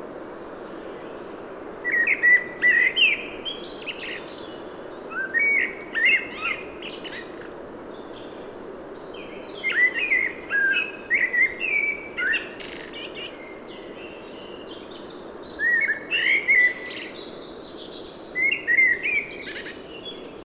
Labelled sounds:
Common Blackbird (Turdus merula)
- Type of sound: song